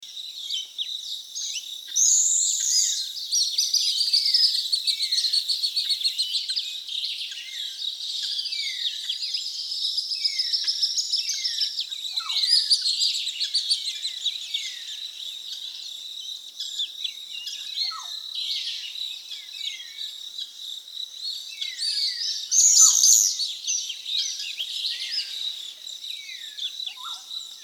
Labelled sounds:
Alpine Swift (Tachymarptis melba)
- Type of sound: flight call
- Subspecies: africanus
- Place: Ebb & Flo area, Wilderness National Park, South Cape DC, Western Cape, South Africa
- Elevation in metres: 20
- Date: 2019-11-15 17:57
- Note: Calling near where presumably nesting, in large recess in cliff face